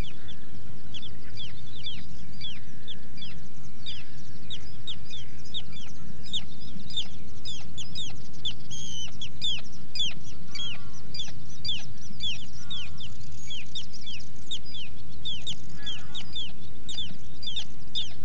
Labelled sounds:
Arctic Tern (Sterna paradisaea)
- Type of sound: flight call